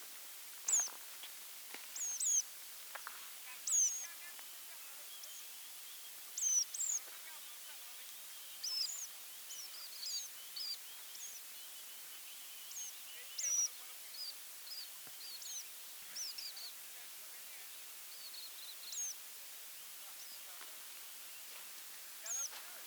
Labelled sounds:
Red-throated Pipit (Anthus cervinus)
- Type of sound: call
- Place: Amana, Fitri, Batha, Chad
- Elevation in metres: 300
- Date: 2021-03-16 18:00